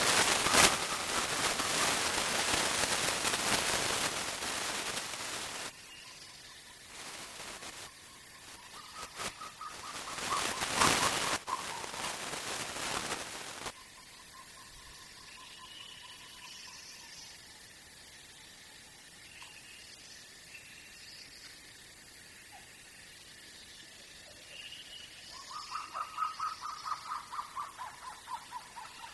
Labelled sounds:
Diard's Trogon (Harpactes diardii)
- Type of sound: call, song
- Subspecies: sumatranus
- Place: Way Kambas NP, Lampung, Sumatra, Indonesia
- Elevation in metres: 30
- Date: 2015-03-08 09:00